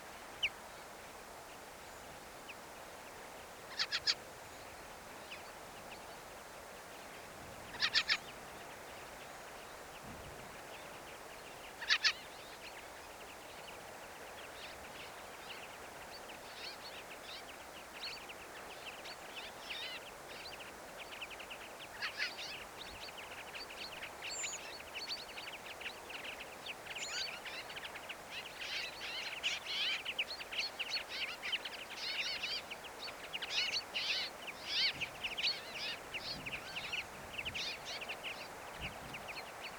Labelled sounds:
Fieldfare (Turdus pilaris)
- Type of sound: flight call